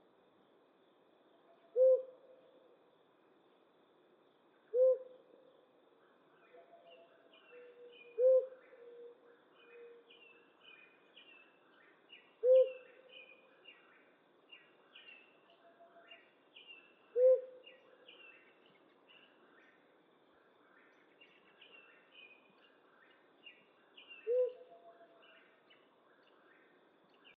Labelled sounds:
Flammulated Owl (Psiloscops flammeolus)
- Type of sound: song